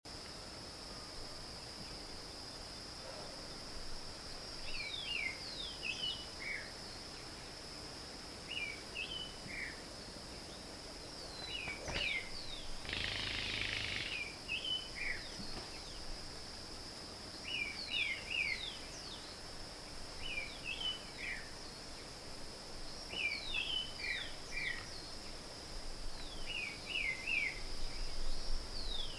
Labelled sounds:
Great Thrush (Turdus fuscater)